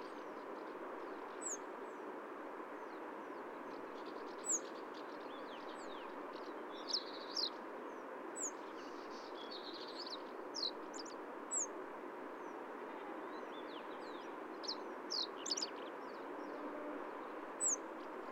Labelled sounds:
Godlewski's Bunting (Emberiza godlewskii)